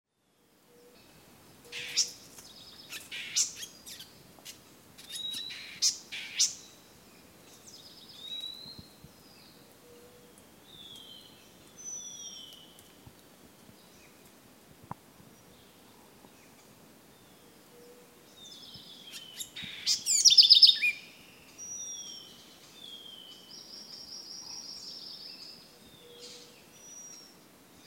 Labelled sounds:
House Wren (Troglodytes aedon)
- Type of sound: call, song
- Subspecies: albicans
- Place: Reserva Natural La Ceiba (Zapotillo - Loja) Cabeza de Toro, Ecuador
- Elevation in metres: 460
- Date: 2014-02-16 10:00